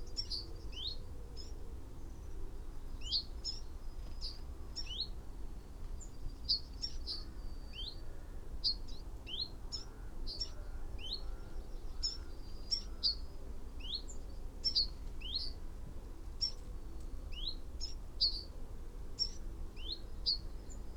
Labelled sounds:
Common Chiffchaff (Phylloscopus collybita)